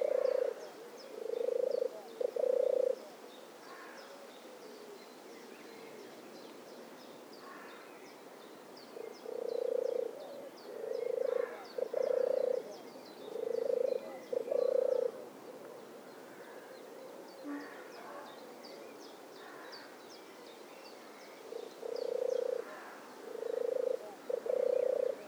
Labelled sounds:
European Turtle Dove (Streptopelia turtur)